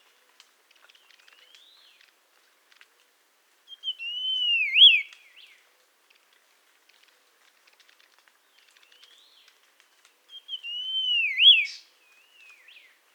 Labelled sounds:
Sunda Bush Warbler (Horornis vulcanius)
- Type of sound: song